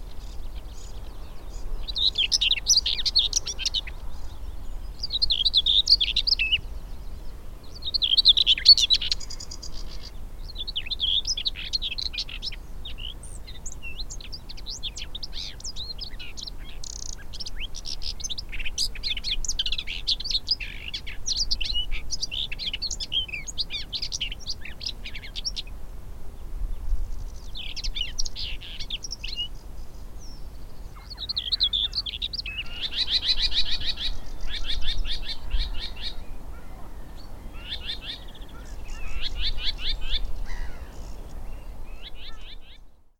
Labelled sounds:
Common Whitethroat (Curruca communis)
- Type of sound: song